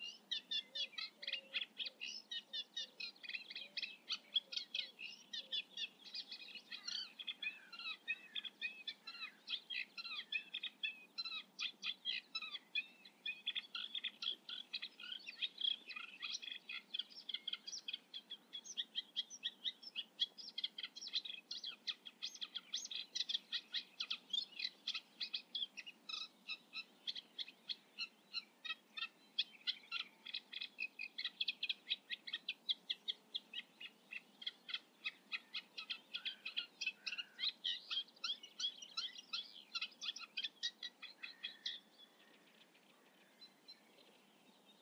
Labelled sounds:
Eurasian Reed Warbler (Acrocephalus scirpaceus)
- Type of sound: song